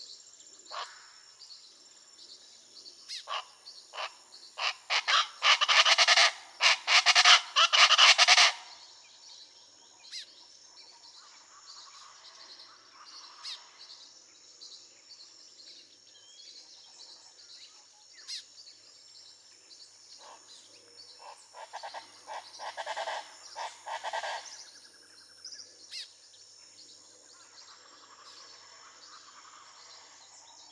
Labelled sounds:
Colombian Chachalaca (Ortalis columbiana)
- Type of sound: song
- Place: Piedras, Tolima, Colombia
- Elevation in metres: 650
- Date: 2022-04-17 07:30